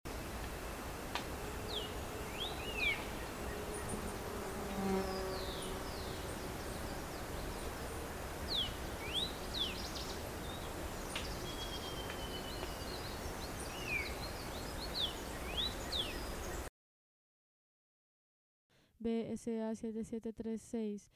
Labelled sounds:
Slaty-crowned Antpitta (Grallaricula nana)